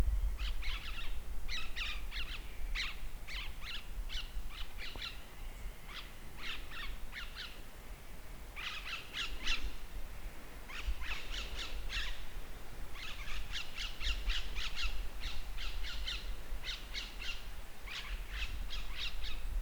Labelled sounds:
Flame-winged Parakeet (Pyrrhura calliptera)
- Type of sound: call
- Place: Cundinamarca, Guasca, Reserva Forestal Río Blanco, Finca Carpatos, Palacio, Colombia
- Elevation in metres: 3000
- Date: 2016-03-18 08:00